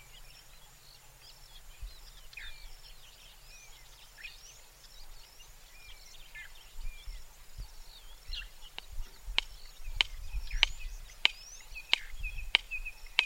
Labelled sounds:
Red-crested Korhaan (Lophotis ruficrista)
- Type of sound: call